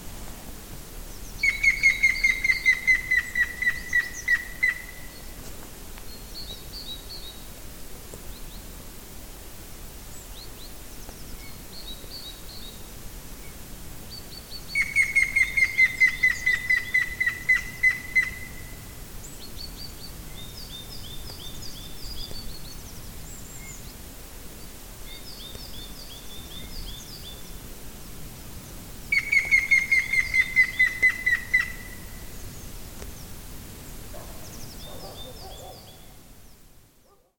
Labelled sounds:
Grey-headed Woodpecker (Picus canus)
- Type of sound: song